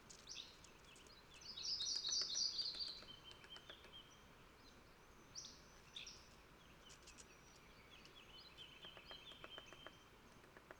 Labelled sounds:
Red-breasted Sapsucker (Sphyrapicus ruber)
- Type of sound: call